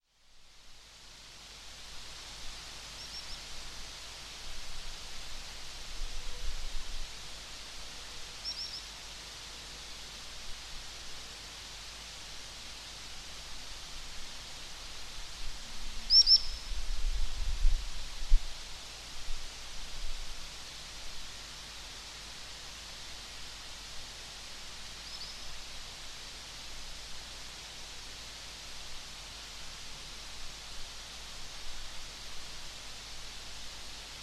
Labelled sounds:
Common Sandpiper (Actitis hypoleucos)
- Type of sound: nocturnal flight call
- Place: Ruotila, Kouvola, Kymenlaakso, Finland
- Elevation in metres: 40
- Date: 2020-05-13 02:20